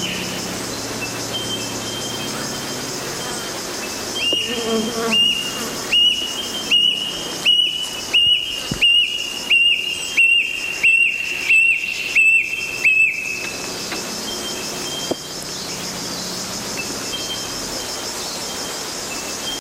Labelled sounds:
Brush Cuckoo (Cacomantis variolosus)
- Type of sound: song